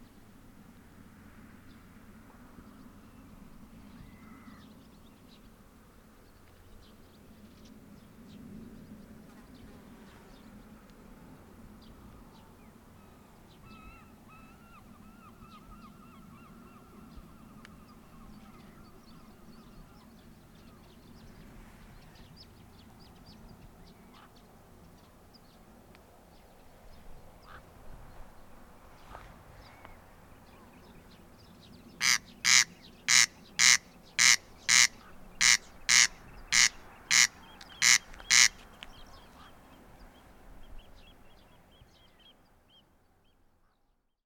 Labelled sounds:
Corn Crake (Crex crex)
- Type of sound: call